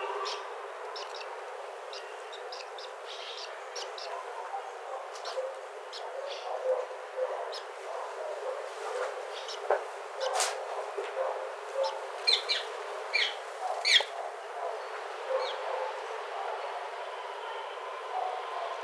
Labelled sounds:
Chestnut-collared Swallow (Petrochelidon rufocollaris)